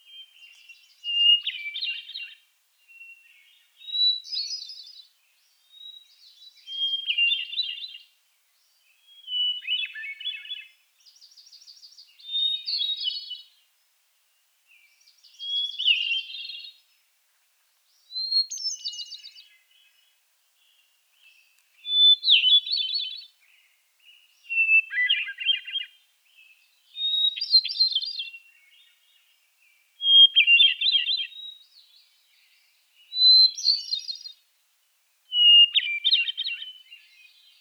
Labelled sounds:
Hermit Thrush (Catharus guttatus)